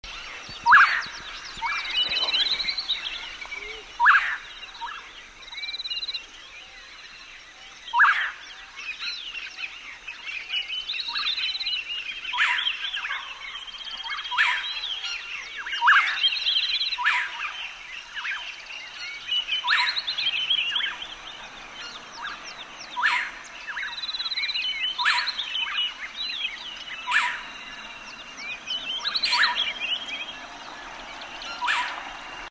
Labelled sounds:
Black-headed Gonolek (Laniarius erythrogaster)
- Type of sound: song
- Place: Lake Mburo National Park, Uganda
- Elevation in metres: 1330
- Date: 2015-09-11 07:13